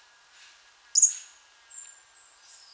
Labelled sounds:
Red Warbler (Cardellina rubra)
- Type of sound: call
- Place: San Augustin Etla, camino al bosque, Mexico
- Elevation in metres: 1900
- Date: 2022-07-01 10:12